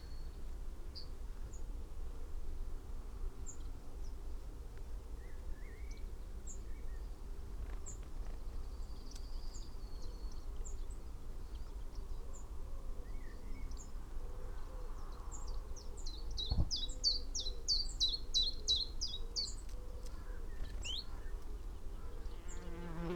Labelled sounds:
Common Chiffchaff (Phylloscopus collybita)